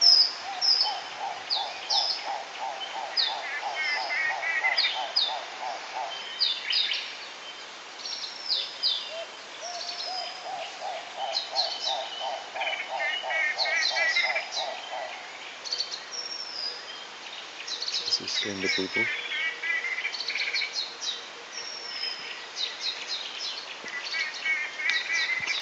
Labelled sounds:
Lowland Tiny Greenbul (Phyllastrephus debilis)